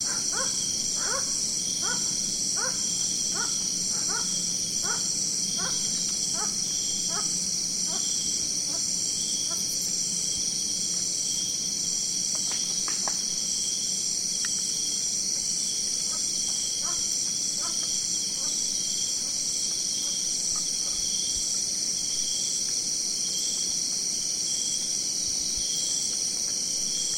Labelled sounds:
Indian Scops Owl (Otus bakkamoena)
- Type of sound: alarm call, call
- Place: Khandepar, North Goa, Goa, India
- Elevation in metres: 20
- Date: 2016-11-23 02:30
- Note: This alarm call was heard for 3 continuous nights, particularly after midnight. The sampling site is located on the bank of river Mhadei. The bird is spotted regularly in the area and are present in good numbers. If we here closely in the very beginning of the call and at 0:39 another individual can be heard uttering just a single note. The possibility of the bird getting alarmed by my presence is less, as the individual was present aprx 60 meters from me and was having a good canopy cover. Plus the alarm call had started way after I had settled down at my position. There is one more interesting sound after 12:45 which resembles that of something charging away, after which the call lowers and eventually stops. XC215940 was used as a reference call